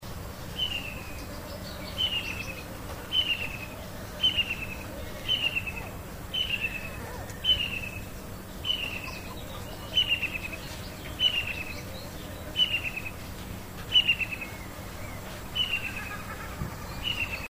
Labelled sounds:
Brown-hooded Kingfisher (Halcyon albiventris)
- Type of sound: call
- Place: Hoedspruit, South Africa
- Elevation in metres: 523
- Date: 2009-01-24 06:00